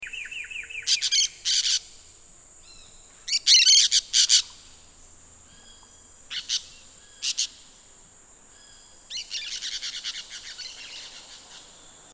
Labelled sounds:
Orange-chinned Parakeet (Brotogeris jugularis)
- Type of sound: call
- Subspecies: jugularis
- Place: Rincon, Puntarenas, Costa Rica
- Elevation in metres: 20
- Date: 2011-02-06 15:40
- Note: calls from a flyover trio of birds